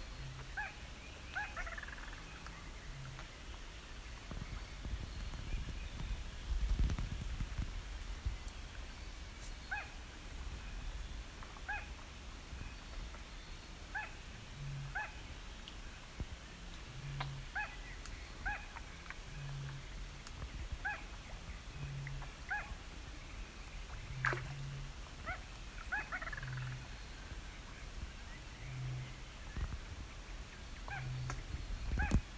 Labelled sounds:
Little Crake (Zapornia parva)
- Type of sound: song